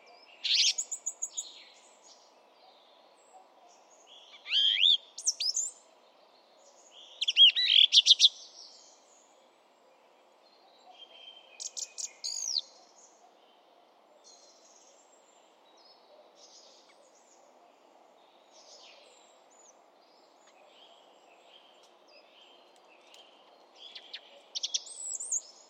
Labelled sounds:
Song Thrush (Turdus philomelos)
- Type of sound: song